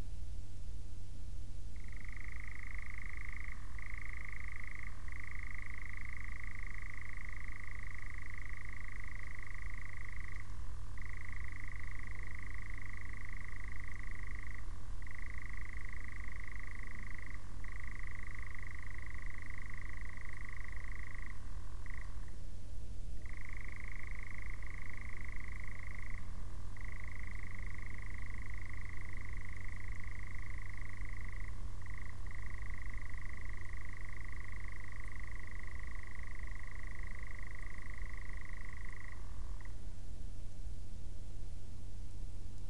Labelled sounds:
European Nightjar (Caprimulgus europaeus)
- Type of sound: song